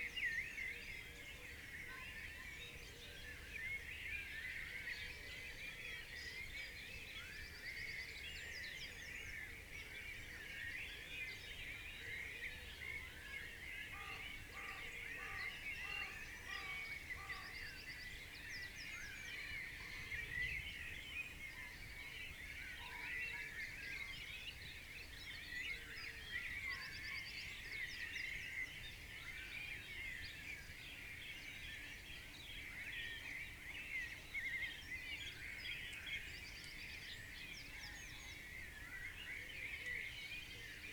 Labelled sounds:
Carrion Crow (Corvus corone)
- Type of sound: call